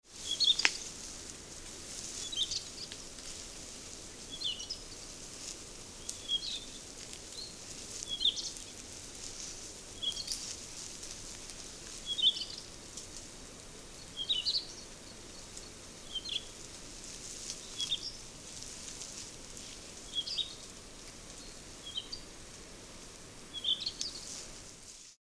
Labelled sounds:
Glossy-black Thrush (Turdus serranus)
- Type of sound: call
- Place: Machu Picchu, Peru
- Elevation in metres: 2000
- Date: 2011-11-06 6:00